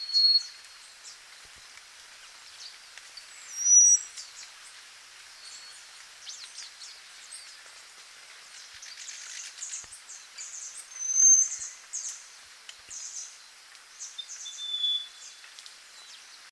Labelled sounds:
Rufous-headed Tailorbird (Phyllergates heterolaemus)